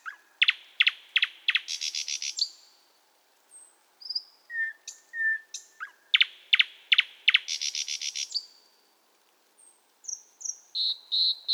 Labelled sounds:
Common Nightingale (Luscinia megarhynchos)
- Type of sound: song